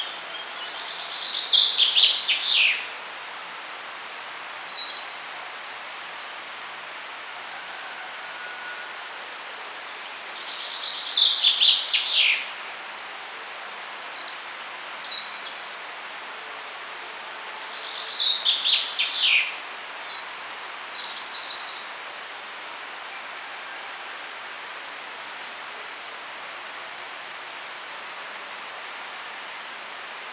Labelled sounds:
Common Chaffinch (Fringilla coelebs)
- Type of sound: song
- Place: Gemeinde Schlins (near Schlins), Feldkirch, Vorarlberg, Austria
- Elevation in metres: 550
- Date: 2021-03-06 09:20